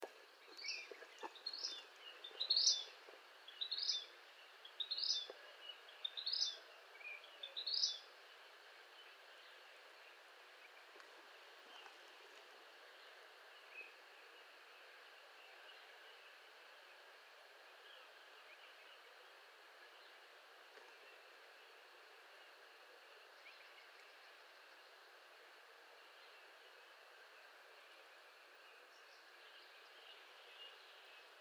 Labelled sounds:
Vermilion Flycatcher (Pyrocephalus obscurus)
- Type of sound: dawn song
- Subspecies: flammeus
- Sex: male
- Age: adult
- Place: Lower Eagle Creek, Greenlee County, Arizona, United States
- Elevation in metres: 1100
- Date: 2020-05-29 04:30
- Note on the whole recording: singing from 15 m up on the side of a cottonwood, taking off eventually with audible wingbeats after 2:35, although flight display not seen well enough to describe, this being part I of a series as I followed it; there were two birds, this No 1, only 30 m apart at times, continuing with it at 4:34 a.m.; interval shortened at 2:47; shortened at 3:07, faintly audible wingbeats after 3:33; interval shortened at 3:47 from 4:42 a.m., after which a series of dawn songs with brief clearly audible wingbeats at 5:23 from a flight display; shortened at 5:36 with more from a new perch, a series of audible wingbeats after 5:53, perhaps 7:20, at 8:19; interval shortened at 8:25, with audible wingbeats several times, but I could not see what was going on; audible wingbeats around 8:44, 10:37; most of this from open mesquite scrub with 4-5 m mesquites adjacent to the cottonwood riparian and on the valley floor below the cliffs